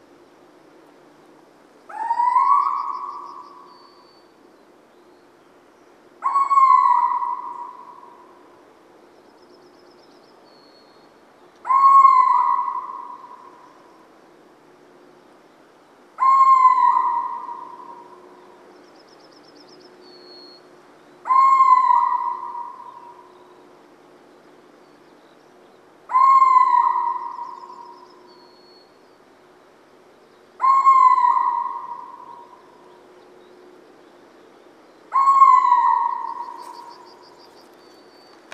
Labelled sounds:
Little Owl (Athene noctua)